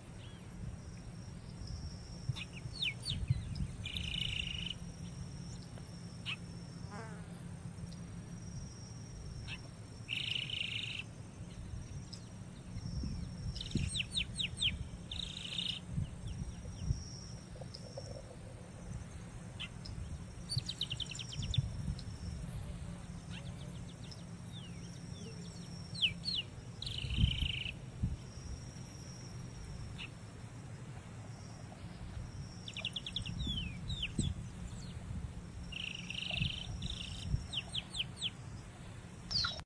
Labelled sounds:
Unicolored Blackbird (Agelasticus cyanopus)